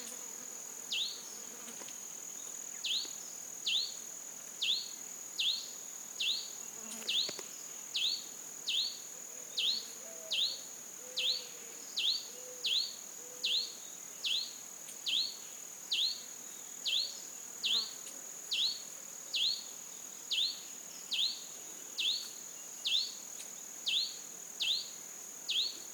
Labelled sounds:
Hutton's Vireo (Vireo huttoni)